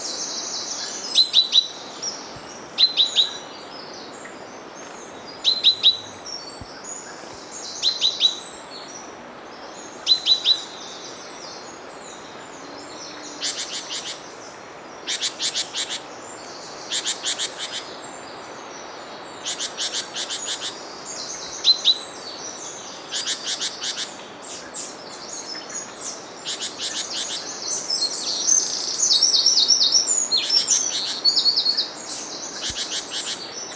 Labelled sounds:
Great Tit (Parus major)
- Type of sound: alarm call